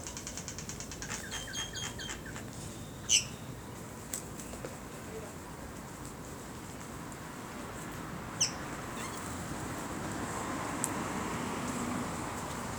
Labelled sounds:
Common Myna (Acridotheres tristis)
- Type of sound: song